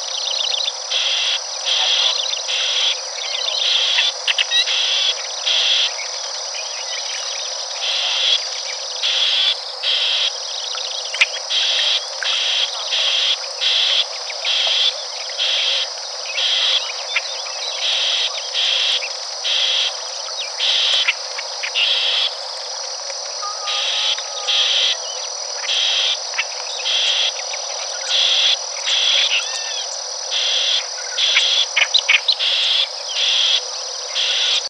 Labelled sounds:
Chinese Grassbird (Graminicola striatus)
- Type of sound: call